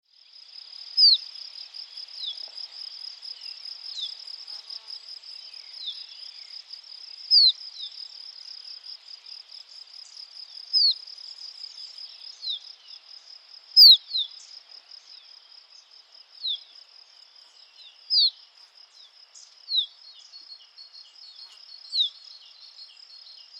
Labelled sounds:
Iberian Chiffchaff (Phylloscopus ibericus)
- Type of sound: call
- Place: Ribeiras do Támega, Tamaguelos, Oímbra, Galicia, Spain
- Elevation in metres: 360
- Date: 2022-05-13 18:30
- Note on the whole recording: Similar calls, at duet, between a Iberian chiffchaff and Chaffinch